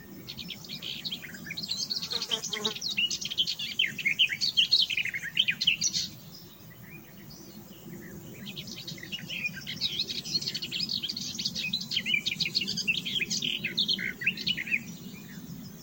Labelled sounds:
Garden Warbler (Sylvia borin)
- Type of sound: song